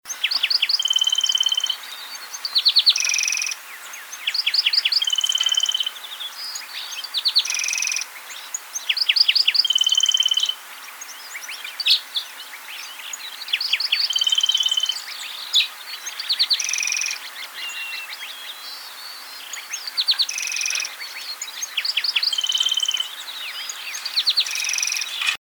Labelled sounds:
Black-throated Sparrow (Amphispiza bilineata)
- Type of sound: song
- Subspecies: deserticola
- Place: Madera Reserve, Green Valley, Pima County, Arizona, United States
- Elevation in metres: 900
- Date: 2018-03-22 07:30